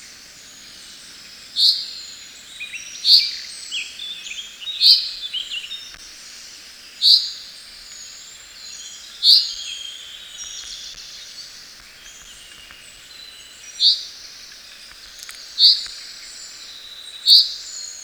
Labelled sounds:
Common Chaffinch (Fringilla coelebs)
- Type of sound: call